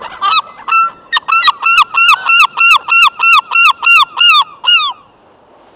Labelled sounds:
European Herring Gull (Larus argentatus)
- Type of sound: call, song
- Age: adult
- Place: Le Touquet-Paris-Plage, Pas-de-Calais, Hauts-de-France, France
- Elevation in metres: 10
- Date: 2018-04-07 15:00